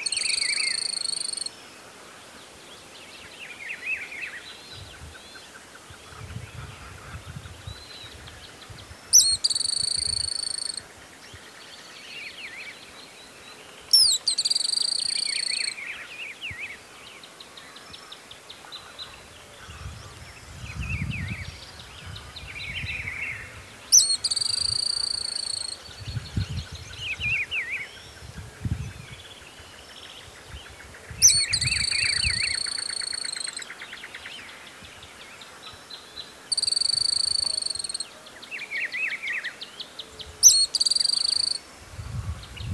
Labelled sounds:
Straneck's Tyrannulet (Serpophaga griseicapilla)
- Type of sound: song